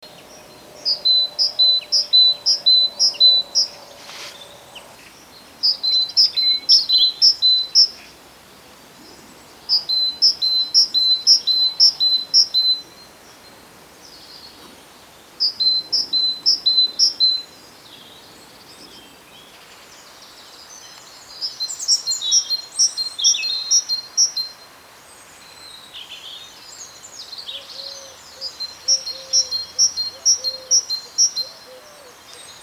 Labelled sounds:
Great Tit (Parus major)
- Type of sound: Song
- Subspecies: newtoni
- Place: Old Woking, Surrey, England, United Kingdom
- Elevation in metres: 20